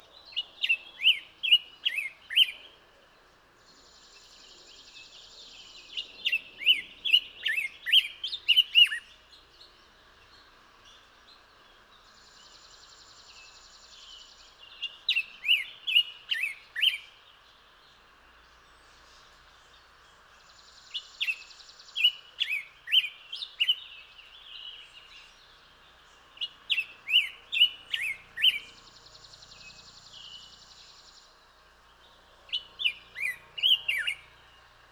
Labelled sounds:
Black-headed Grosbeak (Pheucticus melanocephalus)
- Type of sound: song
- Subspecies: melanocephalus
- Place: Botanical Garden UNAM, Mexico
- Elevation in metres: 2300
- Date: 2018-06-06 10:00
- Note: wildtronics Mono Amplified Tascam DR 05 aufilter